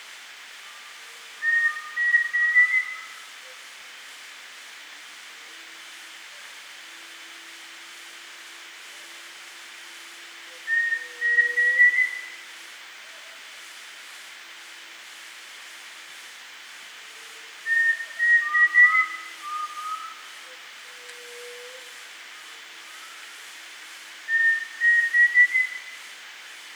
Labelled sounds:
Pheasant Cuckoo (Dromococcyx phasianellus)
- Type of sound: song